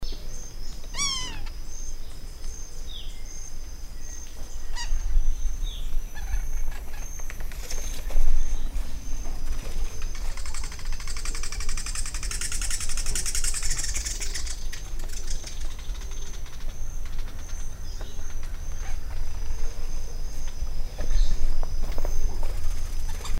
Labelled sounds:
Stripe-cheeked Woodpecker (Piculus callopterus)
- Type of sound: begging call
- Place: Altos del Torreon, Altos de Cerro Azul, Eastern Panama, Panama
- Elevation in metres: 850
- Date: 2009-03-28
- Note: Young bird begging from parent